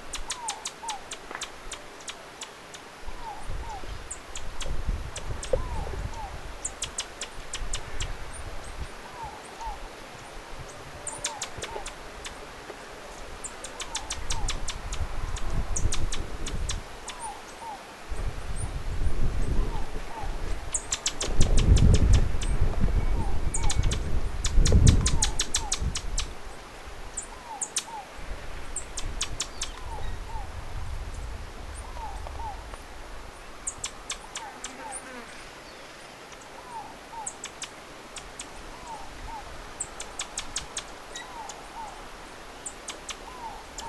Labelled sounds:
Stripe-headed Sparrow (Peucaea ruficauda)